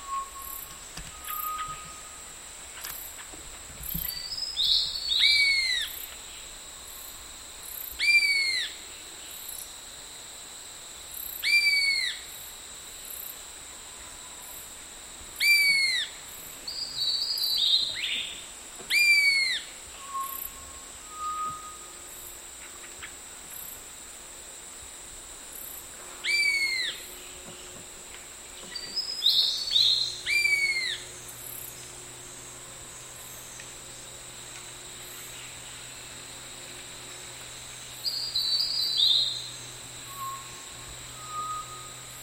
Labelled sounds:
Black-and-yellow Broadbill (Eurylaimus ochromalus)
- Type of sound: song